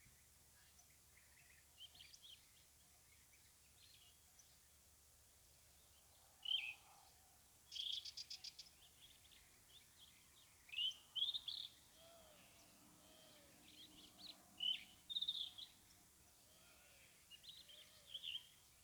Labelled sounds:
Rufous-tailed Scrub Robin (Cercotrichas galactotes)
- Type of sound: song